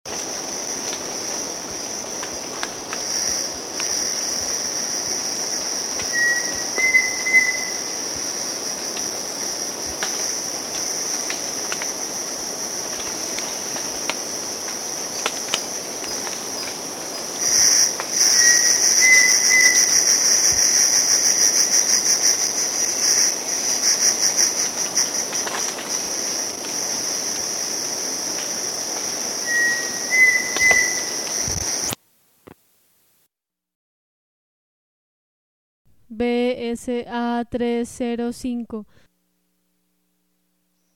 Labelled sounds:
White-bellied Antpitta (Grallaria hypoleuca)
- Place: PNN Picachos, río Pato cuenca alta, Colombia
- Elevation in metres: 1300
- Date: 1997-11-01